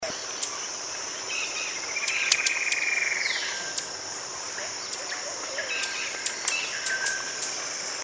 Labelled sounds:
Spotted Tanager (Ixothraupis punctata)
- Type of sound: call
- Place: Manaus. INPA tower on ZF-2, Brazil
- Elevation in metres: 110
- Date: 2004-08-02 07:43